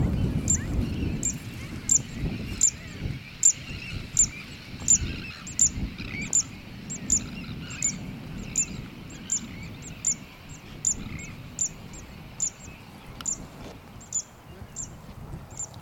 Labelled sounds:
Zitting Cisticola (Cisticola juncidis)
- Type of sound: song
- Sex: male
- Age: adult
- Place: Barbâtre, Vendée, Pays de la Loire, France
- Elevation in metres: 0
- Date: 2021-06-27 13:00